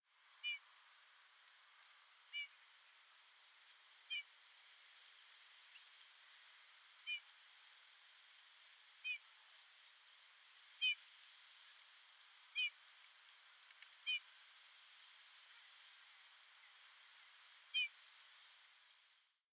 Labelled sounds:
Eurasian Bullfinch (Pyrrhula pyrrhula)
- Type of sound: call
- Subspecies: pyrrhula
- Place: Nordfriesland (near List), Schleswig-Holstein, Germany
- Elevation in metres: 0
- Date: 2016-10-24 08:30